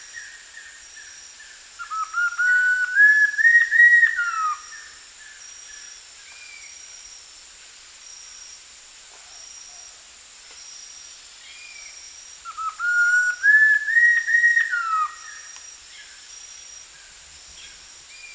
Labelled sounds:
Black-throated Wren-Babbler (Turdinus atrigularis)